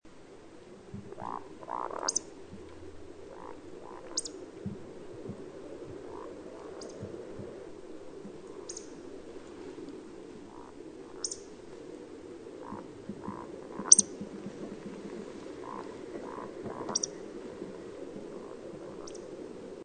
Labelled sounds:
Eurasian Woodcock (Scolopax rusticola)
- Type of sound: call, flight call, song
- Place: Knyszyn Forest (near Łukiany), Podlaskie Voivodeship, Poland
- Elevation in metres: 140
- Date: 2014-04-19 20:30